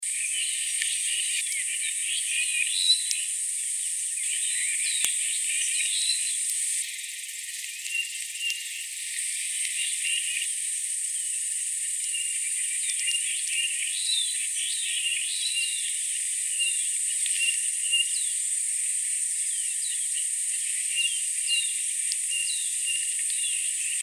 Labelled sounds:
Cape Batis (Batis capensis)
- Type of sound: call
- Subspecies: sola
- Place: Chelinda Camp, Nyika National Park, Malawi
- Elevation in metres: 2300
- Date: 2017-11-30 07:30